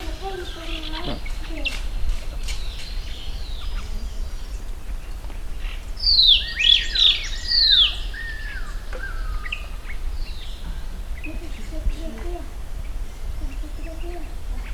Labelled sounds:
Madagascar Starling (Hartlaubius auratus)
- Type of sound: call
- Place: Eulophiella, Madagascar
- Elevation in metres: 950
- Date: 2022-09-16 07:00